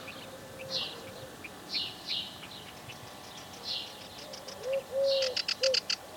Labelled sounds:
Sardinian Warbler (Curruca melanocephala)
- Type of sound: call
- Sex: male
- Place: Province de Boulemane, Fès-Meknès, Morocco
- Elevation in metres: 950
- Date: 2020-03-28 09:55